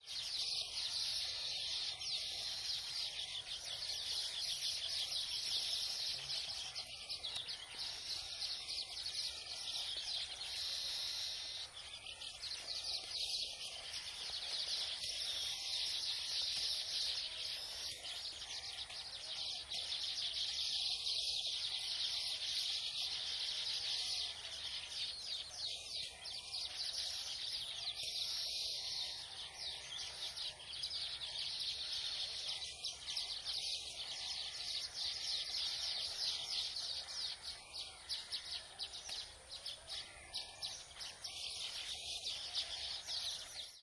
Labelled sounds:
Baya Weaver (Ploceus philippinus)
- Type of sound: call
- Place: Ernakulam, Ernakulam, Kerala, India
- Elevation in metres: 0
- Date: 2015-08-30 08:30
- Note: Small sized Nesting colony on coconut palms